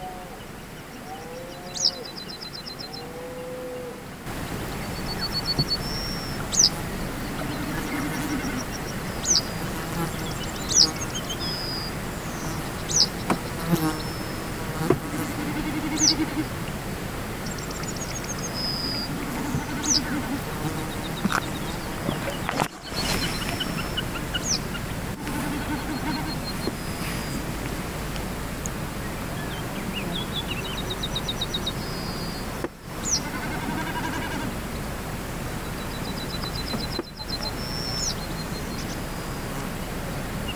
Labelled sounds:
Common Snipe (Gallinago gallinago)